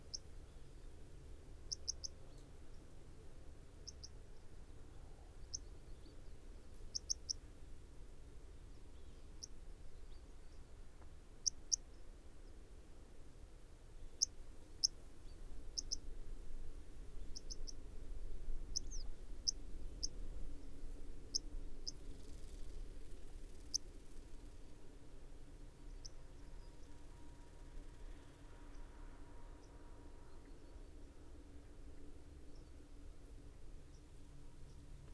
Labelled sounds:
Corn Bunting (Emberiza calandra)
- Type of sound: call
- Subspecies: calandra
- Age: adult
- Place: Ryedale District (near West Lutton), North Yorkshire, England, United Kingdom
- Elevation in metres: 110
- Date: 2021-07-25 07:45